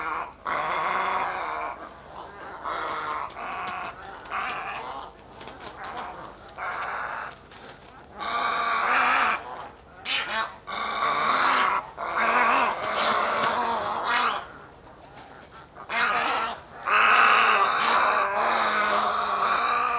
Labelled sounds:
Little Egret (Egretta garzetta)
- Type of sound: call
- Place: Wicken Fen, Cambridgeshire, England, United Kingdom
- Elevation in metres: 0
- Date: 2016-08-29 20:15
- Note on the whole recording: About fifty Little Egrets settling to roost. Same roost as XC332323 but mics placed much closer giving a clearer recording spoilt only by the noise of a motor boat passing exactly as the action was hotting up. Stereo